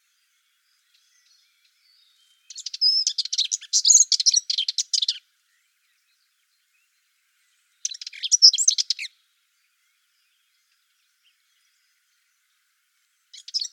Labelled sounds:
Eastern Subalpine Warbler (Curruca cantillans)
- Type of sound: song
- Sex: male
- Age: adult
- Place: Aix-en-Provence, Bouches-du-Rhône, Provence-Alpes-Côte d'Azur, France
- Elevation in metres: 160
- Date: 2020-05-23 08:00
- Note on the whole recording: Bass cut 1600 Hz